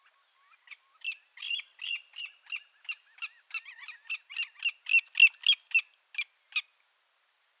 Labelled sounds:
Willet (Tringa semipalmata)
- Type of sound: call
- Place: Topolobampo, Ahome, Sinaloa, Mexico
- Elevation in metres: 40
- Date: 2020-03-04 08:00
- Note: PARÁBOLA MA1Len 13 en Tascam DR-40x